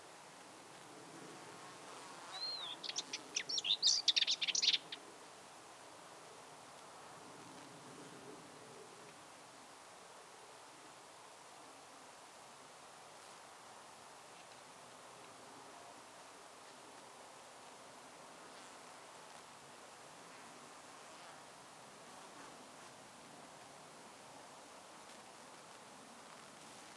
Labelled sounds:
Eastern Subalpine Warbler (Curruca cantillans)
- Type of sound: song